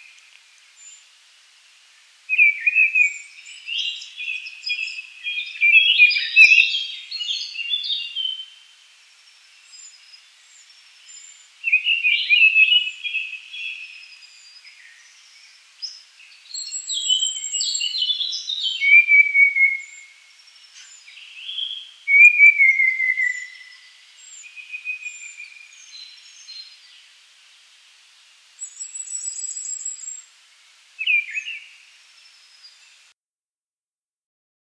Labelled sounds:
Mistle Thrush (Turdus viscivorus)
- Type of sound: song